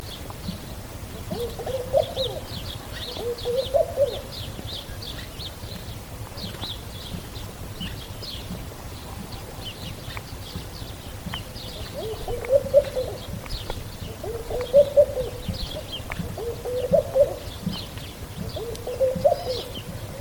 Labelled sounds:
Laughing Dove (Spilopelia senegalensis)
- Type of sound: song
- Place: Nkob, Morocco
- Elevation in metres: 500
- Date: 2011-03-22